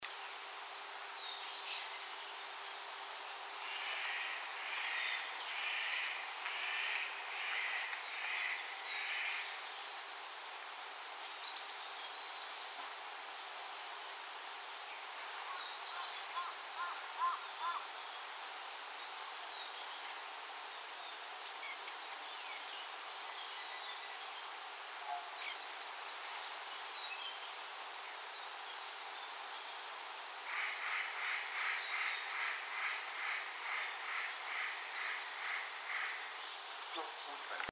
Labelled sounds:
Flamecrest (Regulus goodfellowi)
- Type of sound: song
- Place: Ching Jing, Renai Township, Nantou County, Taiwan
- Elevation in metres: 2000
- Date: 2014-05-04 16:13
- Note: Same bird as XC188250